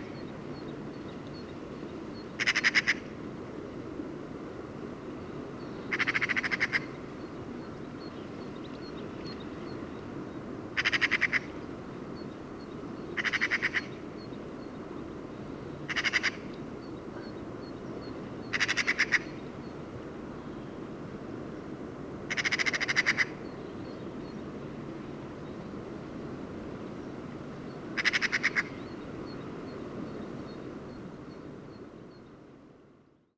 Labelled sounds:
Eurasian Magpie (Pica pica)
- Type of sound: call